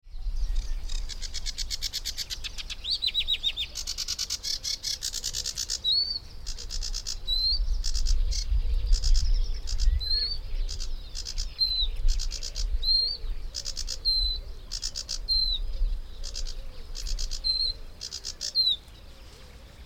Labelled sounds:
Sedge Warbler (Acrocephalus schoenobaenus)
- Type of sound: song
- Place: Gmina Jednorożec (near Olszewka), przasnyski, mazowieckie, Poland
- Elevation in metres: 110
- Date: 2018-05-07 08:00